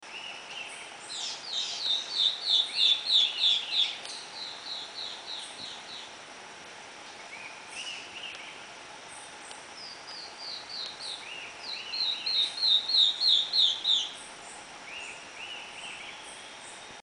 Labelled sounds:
Star-throated Antwren (Rhopias gularis)
- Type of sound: call
- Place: RPPN Prima Luna, Nova Trento, SC, Brazil
- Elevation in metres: 400
- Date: 2010-02-21